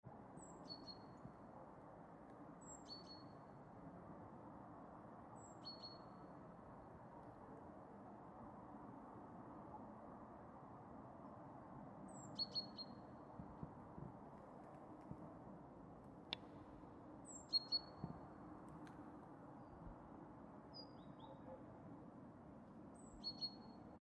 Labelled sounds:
Great Tit (Parus major)
- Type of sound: call
- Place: Gmina Pszczyna (near Pszczyna), pszczyński, śląskie, Poland
- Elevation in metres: 240
- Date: 2016-01-14 08:30